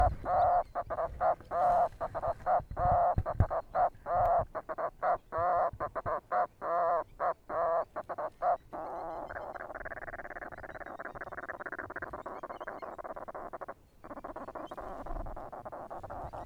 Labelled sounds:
Slender-billed Prion (Pachyptila belcheri)
- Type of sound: song
- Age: adult
- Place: Mayes island, France
- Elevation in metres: 20
- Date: 2021-11-24 00:00